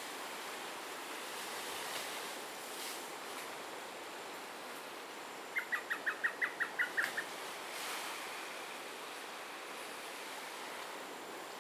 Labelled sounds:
Grey-eared Honeyeater (Lichmera incana)
- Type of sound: song